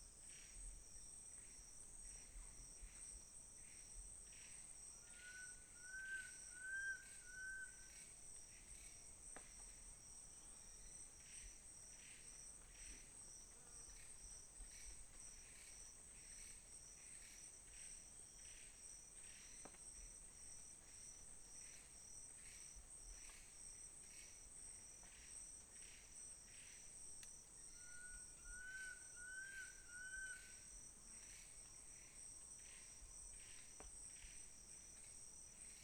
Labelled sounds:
Fasciated Antshrike (Cymbilaimus lineatus)
- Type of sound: song